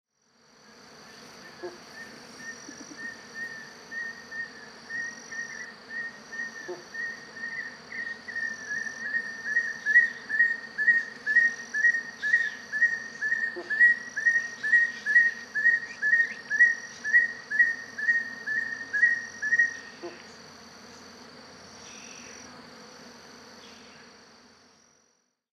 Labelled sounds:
Striped Honeyeater (Plectorhyncha lanceolata)
- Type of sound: song
- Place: Bimbi, New South Wales, Australia
- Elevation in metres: 480
- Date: 2021-10-08 18:30